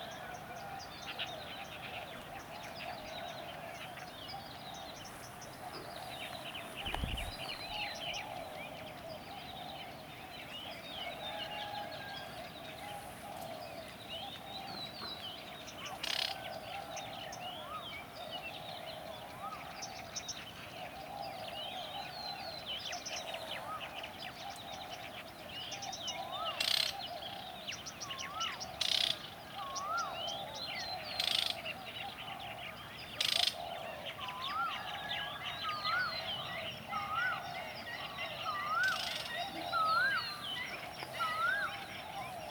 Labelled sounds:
Oriental Reed Warbler (Acrocephalus orientalis)
- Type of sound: call